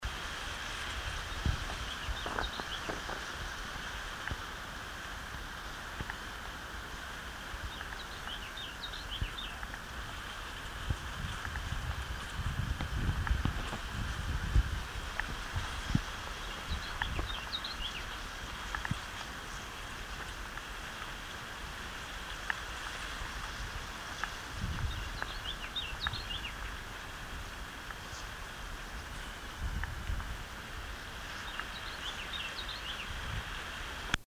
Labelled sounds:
Altamira Yellowthroat (Geothlypis flavovelata)
- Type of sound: song
- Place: North of Ciudad Mante, Tamaulipas, Mexico
- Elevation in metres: 65
- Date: 1991-08-03
- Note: Response to playback. Poor quality. At edge of sugar cane plantation